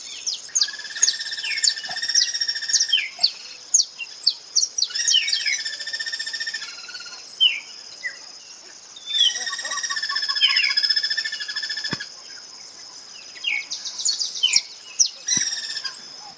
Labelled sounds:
Guira Cuckoo (Guira guira)
- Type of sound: song
- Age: adult
- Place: Firminópolis, Goiás, Brazil
- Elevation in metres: 600
- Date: 2022-03-18 6:21